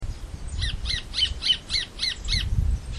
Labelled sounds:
Orange-breasted Thornbird (Phacellodomus ferrugineigula)
- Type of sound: call
- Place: Banhado do Maçarico, Rio Grande, Rio Grande do Sul, Brazil
- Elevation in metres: 6
- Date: 2011-10-23 11:00
- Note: After playback; in sawgrass marsh